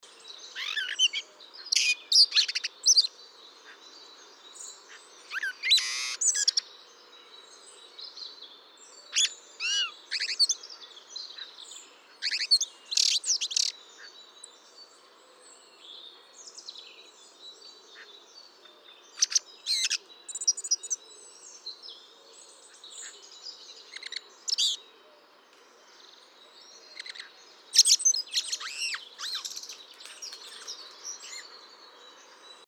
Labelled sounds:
Common Blackbird (Turdus merula)
- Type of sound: subsong
- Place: Rozenbroeken, Gent, Oost-Vlaanderen, Belgium
- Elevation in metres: 10
- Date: 2012-02-06